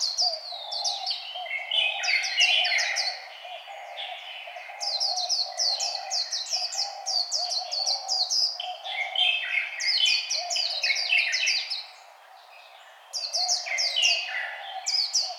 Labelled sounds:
Swinhoe's White-eye (Zosterops simplex)
- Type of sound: dawn song